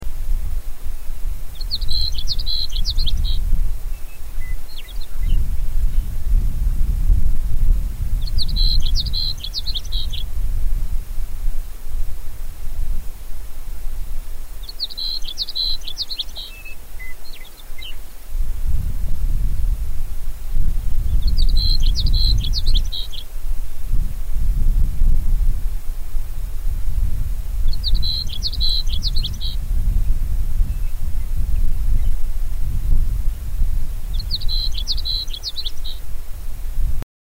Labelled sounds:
Bell's Sparrow (Artemisiospiza belli)
- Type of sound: song
- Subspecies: belli
- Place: San Clemente Island, United States
- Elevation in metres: 80
- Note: a typical song